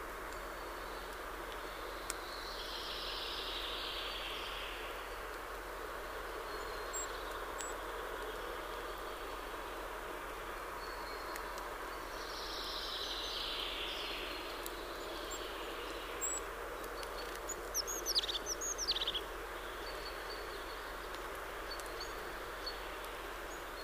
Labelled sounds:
European Crested Tit (Lophophanes cristatus)